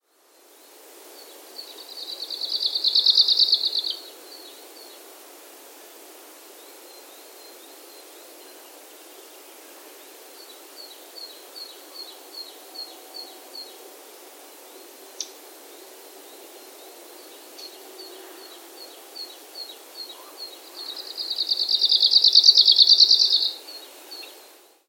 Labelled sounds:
Arctic Warbler (Phylloscopus borealis)
- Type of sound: song
- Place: Rechka Mishiha village at Baikal Ringing Station, Tankhoy, Irkutsk, Russian Federation
- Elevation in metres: 460
- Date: 2019-05-30 07:00